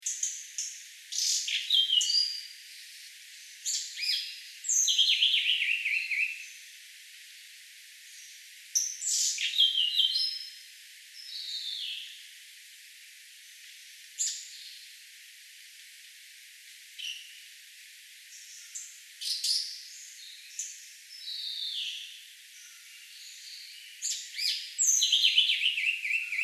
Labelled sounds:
White-tailed Flycatcher (Cyornis concretus)
- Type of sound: song
- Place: Cuc Phuong, Vietnam